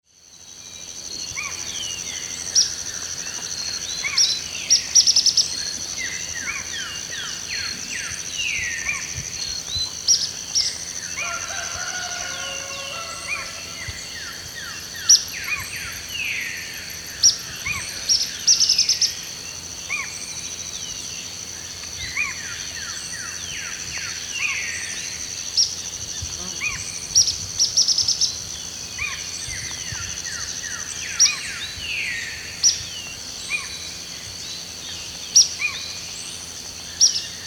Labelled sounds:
Ornate Flycatcher (Myiotriccus ornatus)
- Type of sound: dawn song
- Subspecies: phoenicurus
- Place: Napo: 3 km NW Guagua Sumaco, Ecuador
- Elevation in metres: 1260
- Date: 2002-02-18 06:04